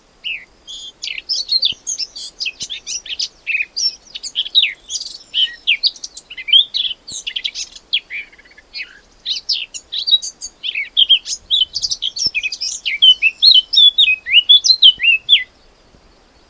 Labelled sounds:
Eurasian Blackcap (Sylvia atricapilla)
- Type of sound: song